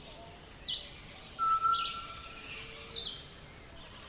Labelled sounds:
Thicket Tinamou (Crypturellus cinnamomeus)
- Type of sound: song
- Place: Chocoyero - El Brujo Reserva Natural, Nicaragua
- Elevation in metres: 480
- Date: 2017-04-04 07:30